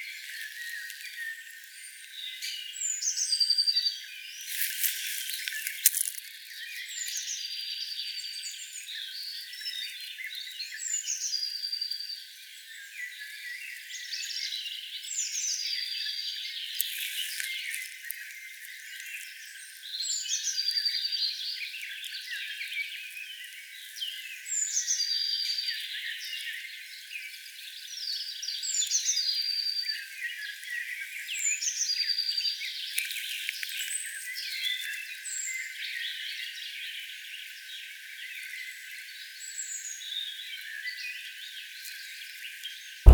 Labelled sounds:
Eurasian Blue Tit (Cyanistes caeruleus)
- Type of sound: song